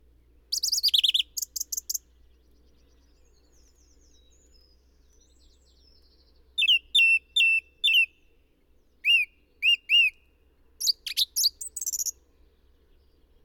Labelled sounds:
Song Thrush (Turdus philomelos)
- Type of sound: song
- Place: Ryedale District (near Helperthorpe), North Yorkshire, England, United Kingdom
- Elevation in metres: 80
- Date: 2017-06-09 05:16